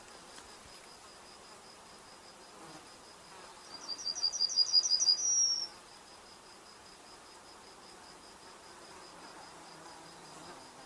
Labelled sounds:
Yellowhammer (Emberiza citrinella)
- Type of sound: song